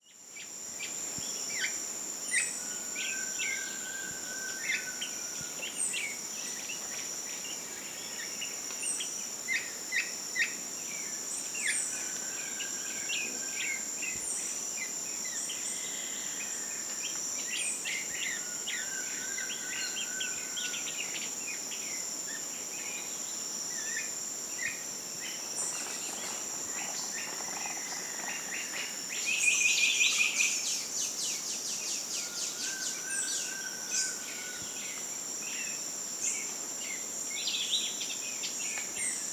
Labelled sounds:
Cinereous Antshrike (Thamnomanes caesius)
- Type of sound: call
- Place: Cabo Frio camp -- Biological Dynamics of Forest Fragments Project, Brazil
- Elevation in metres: 140
- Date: 2018-06-30 07:23